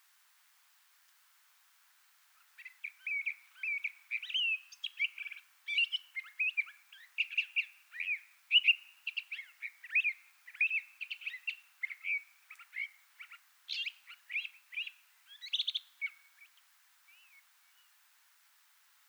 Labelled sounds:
Curve-billed Thrasher (Toxostoma curvirostre)